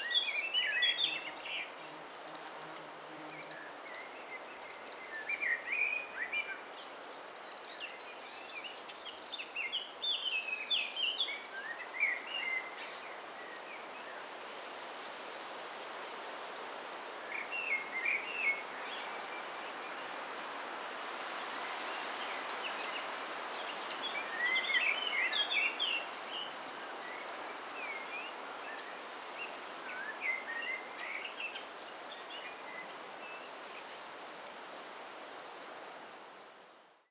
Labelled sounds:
European Robin (Erithacus rubecula)
- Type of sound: alarm call